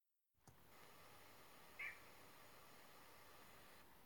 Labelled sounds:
Little Bittern (Ixobrychus minutus)
- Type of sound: nocturnal flight call
- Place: Bartenheim, Haut-Rhin, Grand Est, France
- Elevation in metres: 260
- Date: 2020-04-23 02:14